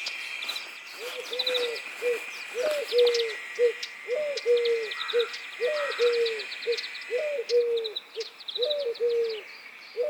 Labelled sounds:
Eurasian Collared Dove (Streptopelia decaocto)
- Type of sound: call